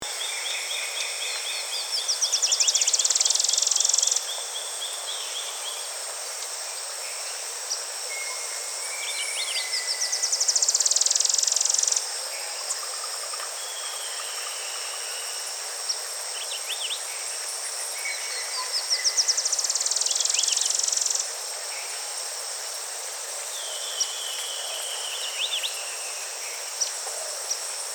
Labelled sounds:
Chestnut-shouldered Antwren (Euchrepomis humeralis)
- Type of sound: song
- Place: Yasuní Research Station, Parque Nacional Yasuní, Orellana, Ecuador
- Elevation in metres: 280
- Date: 2008-01-05 17:45